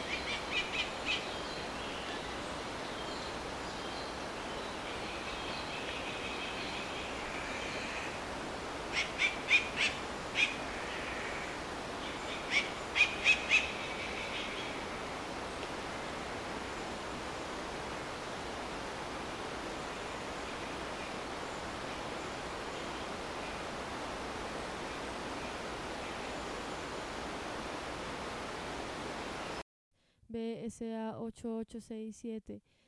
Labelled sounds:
Southern Mountain Cacique (Cacicus chrysonotus)